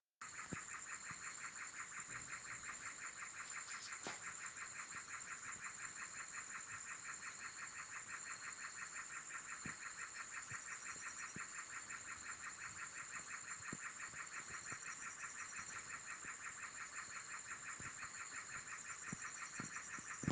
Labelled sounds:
Slender-tailed Nightjar (Caprimulgus clarus)
- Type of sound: song
- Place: Mtwapa, Kikambala, Kilifi County, Kenya
- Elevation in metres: 10
- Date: 2020-03-27 01:00
- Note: The bird is seated on a rooftop of a house at night. No innteractions. Sometimes it flies to a neighbours house and comes back. Very hard to find in the dark